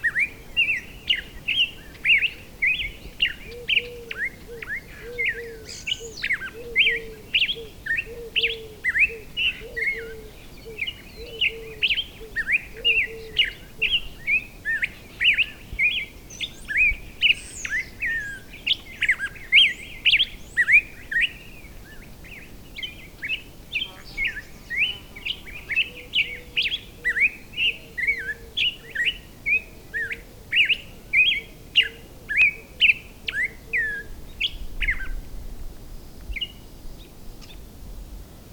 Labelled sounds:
Black-headed Grosbeak (Pheucticus melanocephalus)
- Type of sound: song